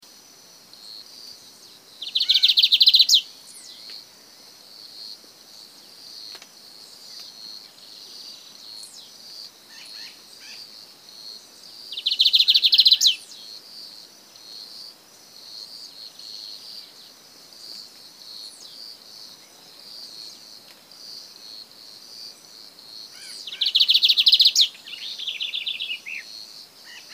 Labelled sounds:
Lined Seedeater (Sporophila lineola)
- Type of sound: song
- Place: Coromandel, Minas Gerais, Brazil
- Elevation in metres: 750
- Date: 2011-12-16 07:16